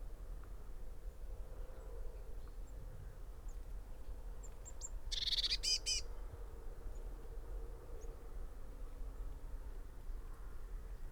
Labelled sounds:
Eurasian Blue Tit (Cyanistes caeruleus)
- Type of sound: call